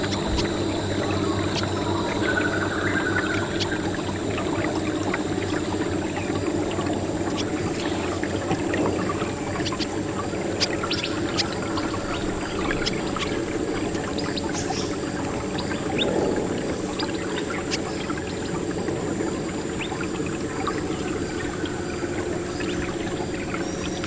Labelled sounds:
Pacific Swallow (Hirundo tahitica)
- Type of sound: call
- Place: Lower Kinabatangan River, Sabah, Borneo, Malaysia
- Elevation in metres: 10
- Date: 2013-08-21 08:00